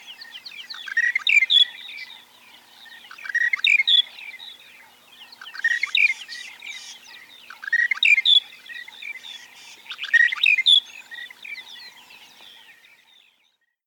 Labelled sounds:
Monotonous Lark (Mirafra passerina)
- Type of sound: song